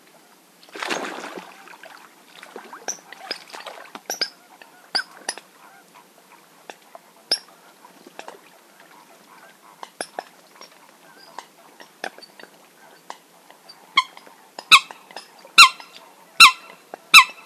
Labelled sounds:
Eurasian Coot (Fulica atra)
- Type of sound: call